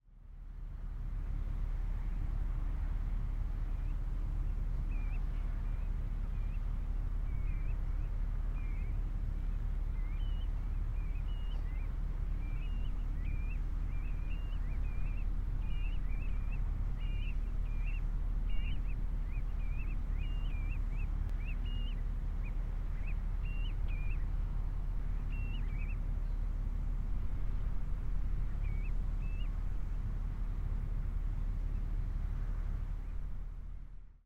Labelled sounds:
Common Ringed Plover (Charadrius hiaticula)
- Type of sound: call, flight call
- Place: Grenen, Skagen, Frederikshavn Municipality, North Denmark Region, Denmark
- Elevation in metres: 0
- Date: 2022-08-13 07:30